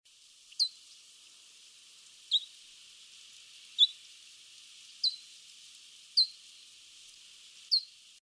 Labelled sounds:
Abert's Towhee (Melozone aberti)
- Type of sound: call
- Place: Henderson Bird Viewing Preserve, Henderson, Nevada, United States
- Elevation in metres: 500
- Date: 2013-02-09 08:30